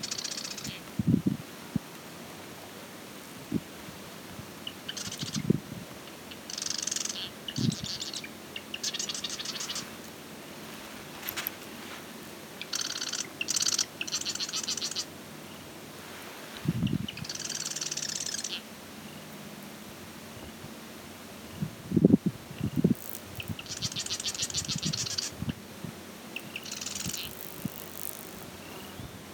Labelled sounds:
Marsh Wren (Cistothorus palustris)
- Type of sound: song